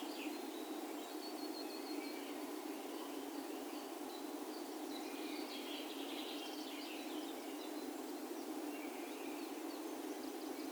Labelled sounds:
European Robin (Erithacus rubecula)
- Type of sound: song